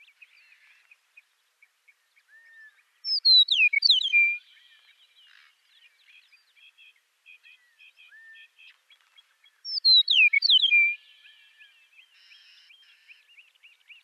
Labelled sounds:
Eastern Meadowlark (Sturnella magna)
- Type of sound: song